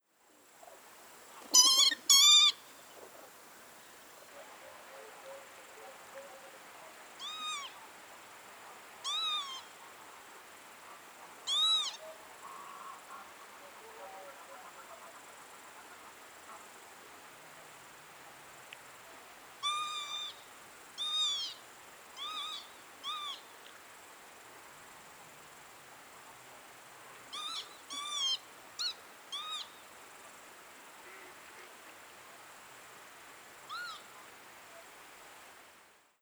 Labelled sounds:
Northern Lapwing (Vanellus vanellus)
- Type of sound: alarm call, flight call
- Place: Haeska, Lääne maakond, Estonia
- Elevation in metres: 0
- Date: 2022-08-19 06:30